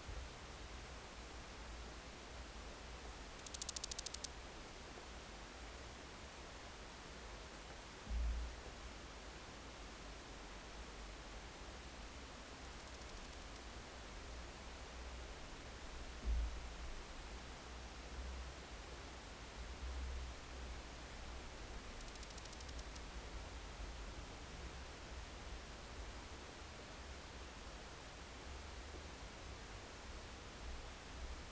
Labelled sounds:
Andros Bright Bush-cricket (Poecilimon klausgerhardi)
- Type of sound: calling song